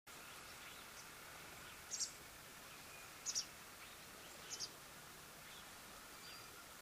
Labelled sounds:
White Wagtail (Motacilla alba)
- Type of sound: flight call
- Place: arroyo algarbe, hinojos, huelva, andalucía, Spain
- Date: 2015-12-02
- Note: El ecosistema consiste en un cauce de un arroyo seco rodeado por un mosaico de ecosistemas muy diversos. Gran parte de la vegetación riparia ha sido eliminada por los agricultores pero todavía existena lgunas zonas con enormes álamos, tarays y carrizo. Más allá una mezcla de eriales, pinares, bosques de quercíneas, viñedos y alguna granja. Fruto de la sobreexplotación agraria los acuíferos están agotados por lo cual el arroyo madre actualmente va seco, pero ahy un pequeño cauce que sí lleva algo del preciado líquido y que está densamente rodeado de zarzas, álamos, etc. Ahí oculté una de mis grabadoras para rcoger el sonido de cualquier pájaro que pasara por allí